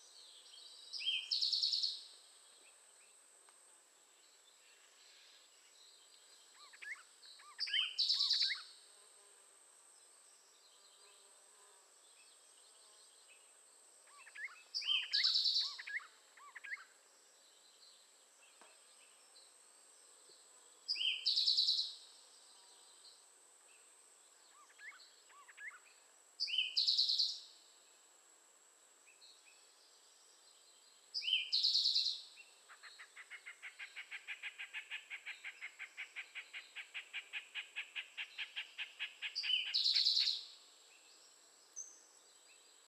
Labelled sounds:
Spotted Wren (Campylorhynchus gularis)